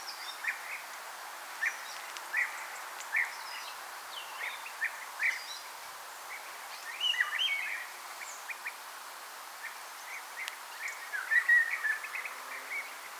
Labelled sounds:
European Bee-eater (Merops apiaster)
- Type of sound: call